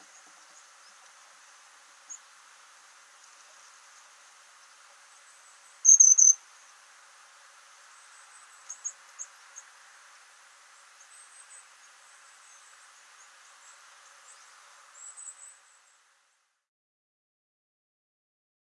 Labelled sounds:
Goldcrest (Regulus regulus)
- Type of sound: call